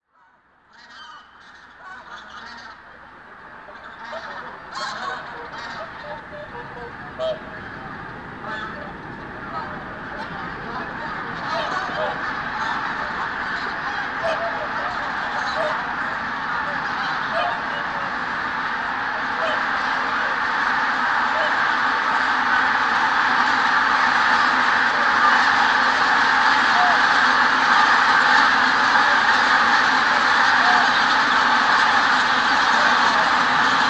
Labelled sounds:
Tundra Bean Goose (Anser serrirostris)
- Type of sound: call, flight call
- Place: rez. Wielki Bytyń, Gmina Tuczno (near Nakielno), Wałcz County, West Pomeranian Voivodeship, Poland
- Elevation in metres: 110
- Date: 2024-01-17 06:34